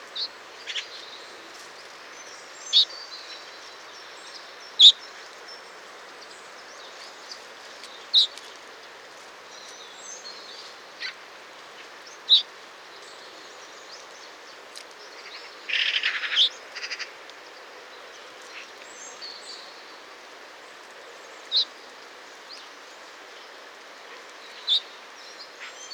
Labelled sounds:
Common Reed Bunting (Emberiza schoeniclus)
- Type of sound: call, nasal buzz
- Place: Gif-sur-Yvette, Essonne, Île-de-France, France
- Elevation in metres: 70
- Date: 2020-10-13 19:30